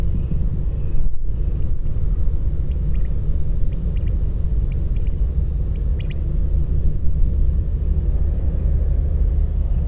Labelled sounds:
Common Quail (Coturnix coturnix)
- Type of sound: nocturnal flight call
- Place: Devesa de L'Albufera, Valencia, Spain
- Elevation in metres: 0
- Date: 2022-05-30 05:30